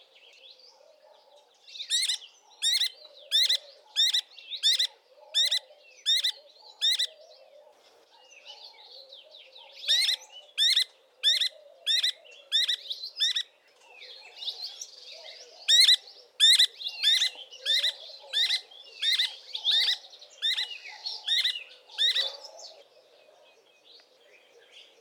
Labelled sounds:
Olive Woodpecker (Dendropicos griseocephalus)